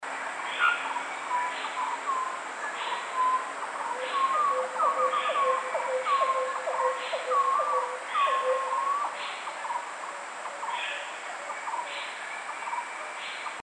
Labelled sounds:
Yellow-vented Green Pigeon (Treron seimundi)
- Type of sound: song
- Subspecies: seimundi
- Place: Base of Old road to Fraser's Hill. The Gap, Pahang, Malaysia
- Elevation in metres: 900
- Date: 2019-02-28 09:52